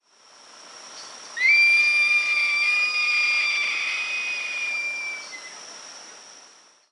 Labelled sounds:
Great Black Hawk (Buteogallus urubitinga)
- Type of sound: call
- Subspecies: ridgwayi
- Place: Reserva Natural Estatal Arroyo Moreno, Mexico
- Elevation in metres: 20
- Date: 2019-01-18 09:30
- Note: Perchada en una palmera a unos 5 metros de altura